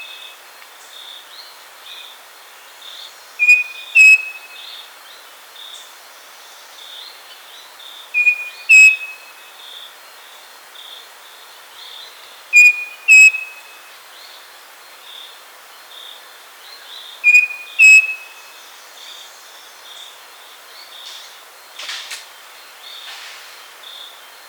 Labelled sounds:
Striped Cuckoo (Tapera naevia)
- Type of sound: song